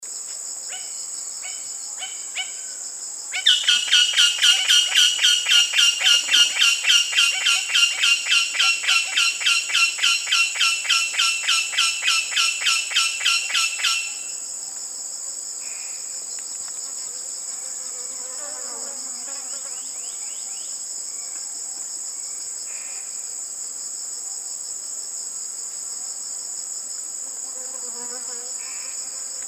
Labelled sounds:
Red-cheeked Parrot (Geoffroyus geoffroyi)
- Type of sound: call
- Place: Weda, Central Halmahera, North Maluku, Indonesia
- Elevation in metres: 40
- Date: 2016-10-08 08:30